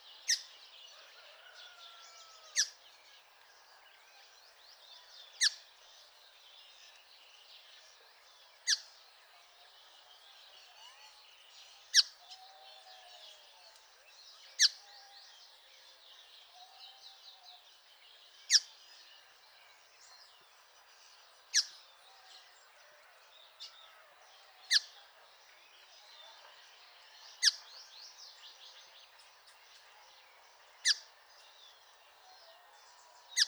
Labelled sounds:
Bronzed Cowbird (Molothrus aeneus)
- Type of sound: call